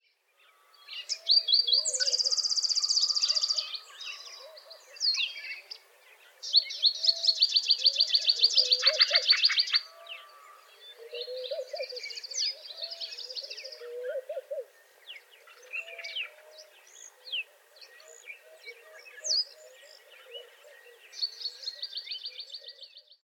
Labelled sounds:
White-bellied Sunbird (Cinnyris talatala)
- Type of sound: song
- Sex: female, male
- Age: adult
- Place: City of Matlosana (near Hartbeesfontein), Southern DC, North West, South Africa
- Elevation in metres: 1400
- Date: 2021-08-07 07:30
- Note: Calling from thornveld